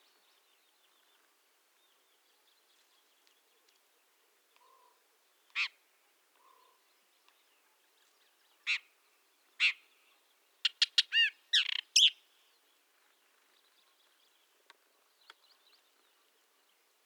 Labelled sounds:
Thick-billed Warbler (Arundinax aedon)
- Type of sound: song